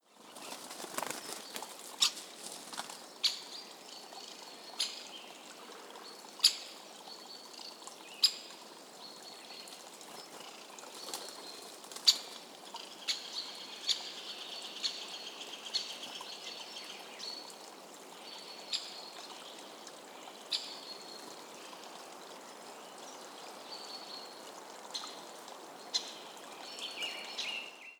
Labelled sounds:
Great Spotted Woodpecker (Dendrocopos major)
- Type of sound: call
- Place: Sainte-Colombe-sur-Guette, Aude, Occitanie, France
- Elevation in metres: 1200
- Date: 2021-02-28 08:35
- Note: High-pass filtered (500Hz, 6dB). m10 + internal mics